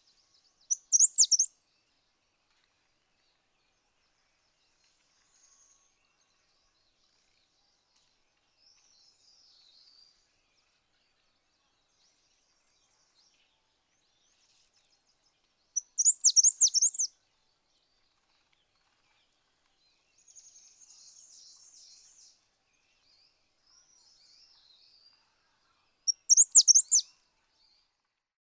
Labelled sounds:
Blyth's Leaf Warbler (Phylloscopus reguloides)
- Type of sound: song